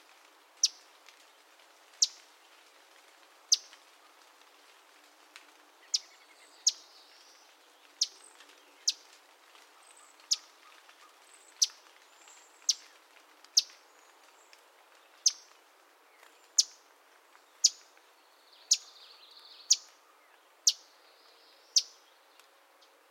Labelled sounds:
Chestnut-sided Warbler (Setophaga pensylvanica)
- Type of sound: alarm call